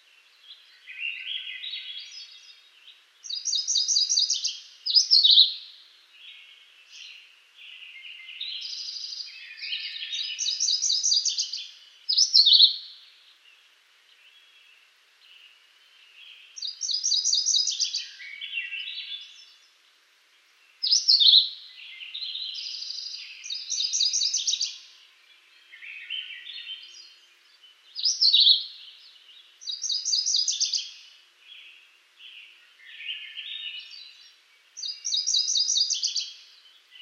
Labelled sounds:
Magnolia Warbler (Setophaga magnolia)
- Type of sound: song